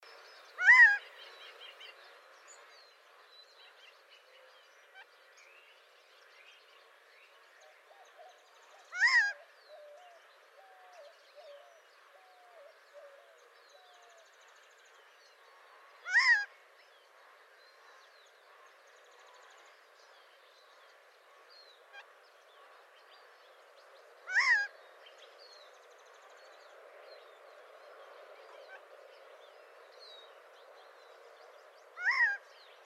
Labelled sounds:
Gambel's Quail (Callipepla gambelii)
- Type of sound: call
- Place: Patagonia Lake State Park, AZ, United States
- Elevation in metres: 1200
- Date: 2015-03-23 09:30